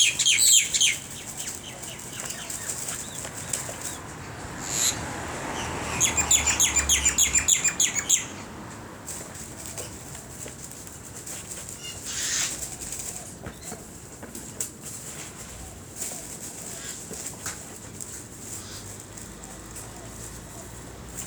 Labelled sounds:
Australian White Ibis (Threskiornis molucca)
- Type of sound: call